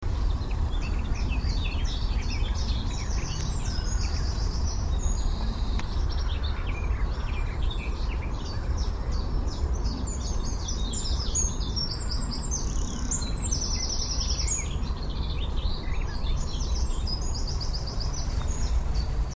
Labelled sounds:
Garden Warbler (Sylvia borin)
- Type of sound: song
- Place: Genneper Parken, Eindhoven, Noord-Brabant, Netherlands
- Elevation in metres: 20
- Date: 2018-06-18 05:46